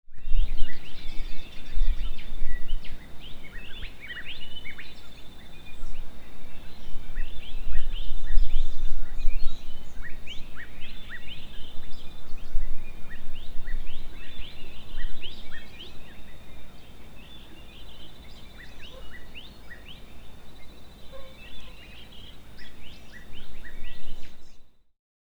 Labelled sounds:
Fiji Whistler (Pachycephala vitiensis)
- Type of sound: song
- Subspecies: torquata
- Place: Tavuki, Northern Division, Fiji
- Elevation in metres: 700
- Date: 2017-10-11 06:30
- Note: Dawn chorus a bit above the gate before the summit -- open, cyclone affected primary ("cloud") forest. Very different sound than the typical whistle for this subspecies